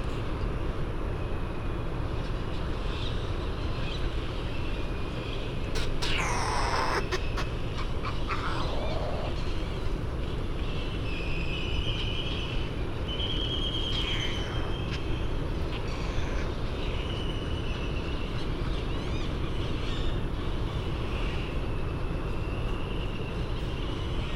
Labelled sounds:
Laysan Albatross (Phoebastria immutabilis)